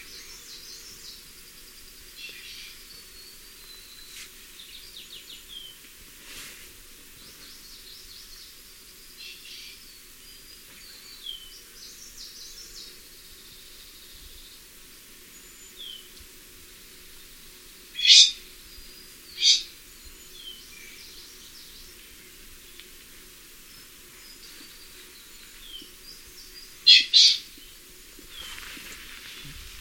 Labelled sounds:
Golden Pheasant (Chrysolophus pictus)
- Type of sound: call